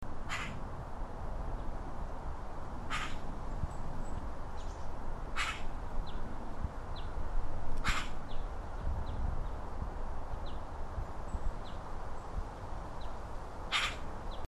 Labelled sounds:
Eurasian Magpie (Pica pica)
- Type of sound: call
- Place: Withdean Park, Brighton [UK], United Kingdom
- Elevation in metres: 80
- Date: 2010-08-14 08:00